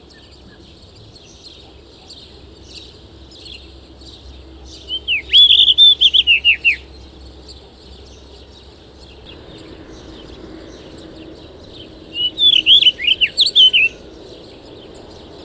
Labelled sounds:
Blue Rock Thrush (Monticola solitarius)
- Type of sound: song